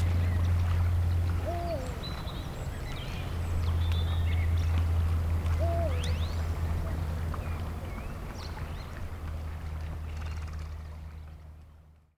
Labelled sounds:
Eurasian Eagle-Owl (Bubo bubo)